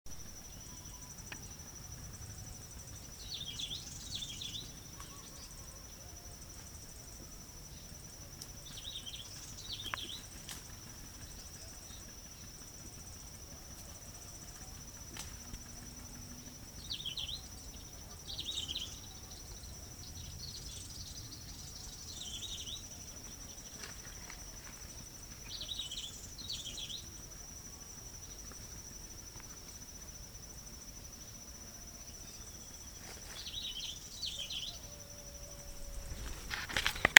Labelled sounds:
Rufous-naped Greenlet (Pachysylvia semibrunnea)
- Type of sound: song
- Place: vereda La Unión, Quipile, Cundinamarca, Colombia
- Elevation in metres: 1500
- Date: 2009-09-03 07:50